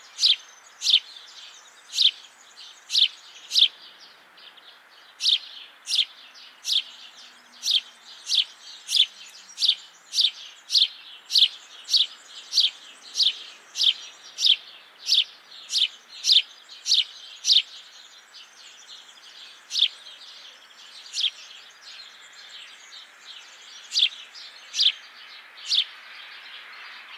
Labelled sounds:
House Sparrow (Passer domesticus)
- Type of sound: call
- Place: Głogów (near Ruszowice), głogowski, Województwo dolnośląskie, Poland
- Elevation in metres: 100
- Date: 2019-07-04 4:45